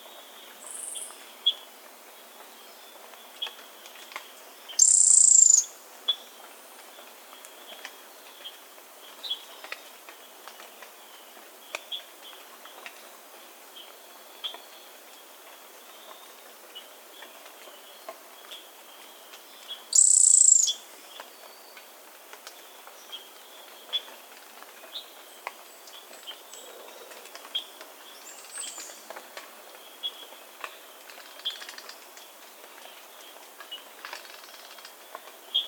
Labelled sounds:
Spotted Barbtail (Premnoplex brunnescens)
- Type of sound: song